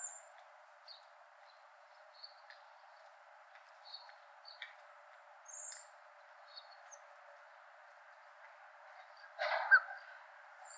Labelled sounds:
Common Blackbird (Turdus merula)